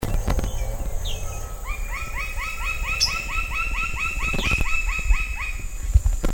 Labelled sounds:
Lineated Woodpecker (Dryocopus lineatus)
- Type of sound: song
- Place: San Jose de Guaviare - Departamento del Guaviare, Colombia
- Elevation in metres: 50
- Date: 2012-06-24 06:36